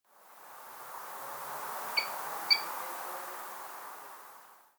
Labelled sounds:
Little Grebe (Tachybaptus ruficollis)
- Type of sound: flight call, nocturnal flight call
- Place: Arnhem, Arnhem, Gelderland, Netherlands
- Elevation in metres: 10
- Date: 2019-03-18 22:14
- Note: Teep-teep-call